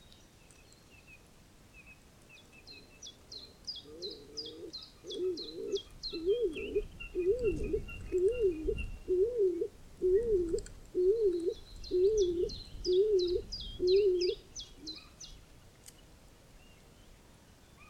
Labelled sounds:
Stock Dove (Columba oenas)
- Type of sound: song